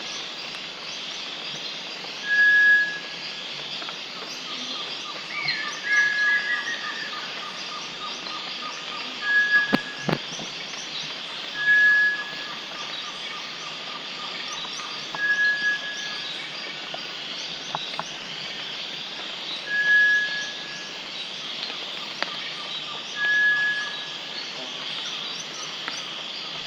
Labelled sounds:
Cinereous Tinamou (Crypturellus cinereus)
- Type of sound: song